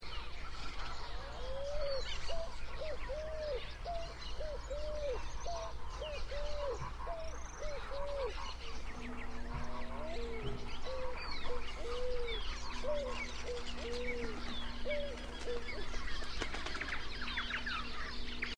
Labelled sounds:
Picazuro Pigeon (Patagioenas picazuro)
- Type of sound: song
- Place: Pantanal Wildlife Center, MT, Brazil
- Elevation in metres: 110
- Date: 2011-09-02 06:14
- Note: Typical, natural song. Recorded on lodge grounds. Habitat is tropical deciduous woodland